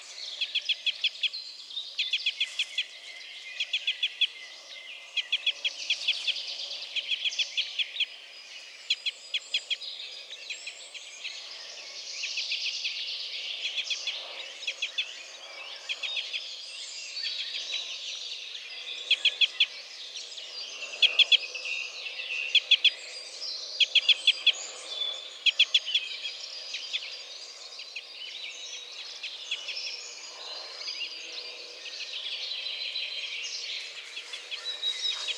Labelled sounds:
Red Crossbill (Loxia curvirostra)
- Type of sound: alarm call, call
- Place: Grande-Rivière Château, Jura, Bourgogne-Franche-Comté, France
- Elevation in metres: 1200
- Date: 2021-04-02 07:30